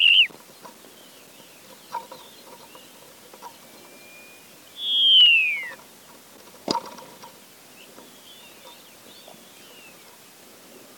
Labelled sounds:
Karoo Long-billed Lark (Certhilauda subcoronata)
- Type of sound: song